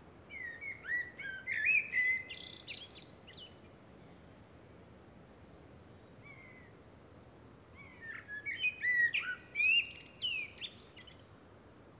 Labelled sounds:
Common Blackbird (Turdus merula)
- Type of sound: song